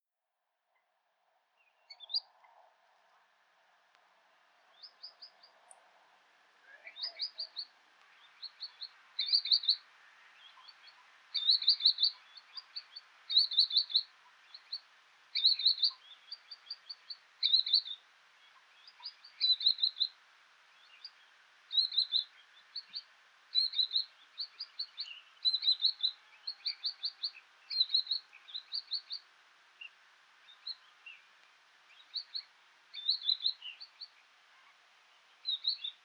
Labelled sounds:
Green Sandpiper (Tringa ochropus)
- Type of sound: flight call
- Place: Área Metropolitana de Sevilla (near Isla Mayor), Sevilla, Andalucía, Spain
- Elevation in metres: 0
- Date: 2018-08-04 09:34